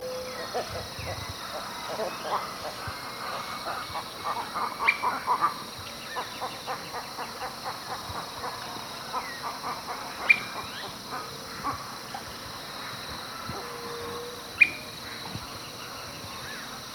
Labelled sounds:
Boat-billed Heron (Cochlearius cochlearius)
- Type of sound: call
- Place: Pantanal, Pixaim area, Mato Grosso, Brazil
- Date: 2005-08-01 07:30
- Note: ID certainty 90%. (Archiv. tape 379 side A track 27 seq. A)